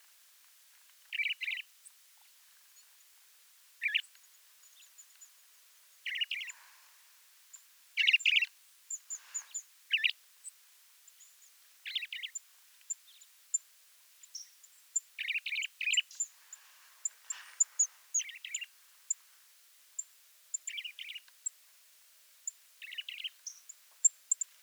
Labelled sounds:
Crissal Thrasher (Toxostoma crissale)
- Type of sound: call